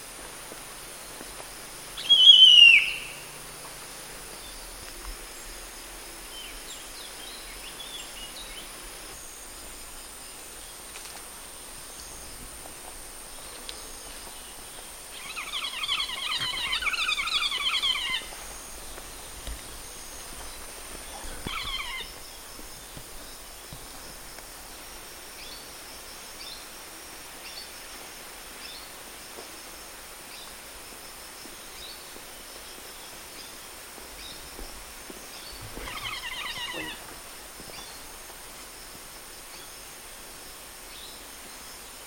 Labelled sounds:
Wallacean Cuckooshrike (Coracina personata)
- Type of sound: call, song
- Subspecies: sumbensis
- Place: Sumba - forest patch km 51, Indonesia
- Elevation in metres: 650
- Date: 2015-07-08 09:30